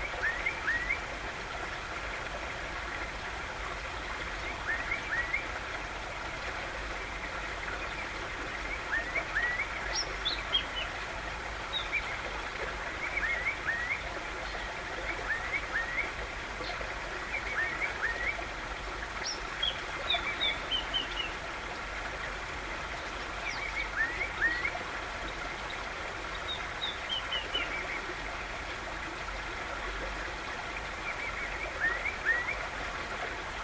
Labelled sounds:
Olive Bushshrike (Chlorophoneus olivaceus)
- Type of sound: call